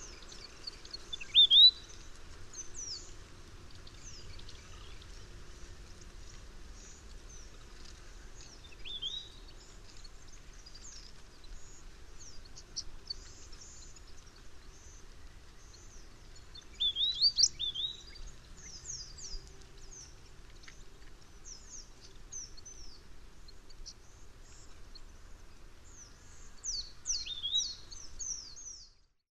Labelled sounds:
Weebill (Smicrornis brevirostris)
- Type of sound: call